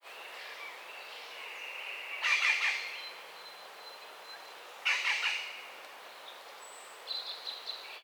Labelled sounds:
European Green Woodpecker (Picus viridis)
- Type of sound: call
- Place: Groß-Gerau (near Trebur), Darmstadt, Hessen, Germany
- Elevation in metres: 90
- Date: 2022-05-14 15:00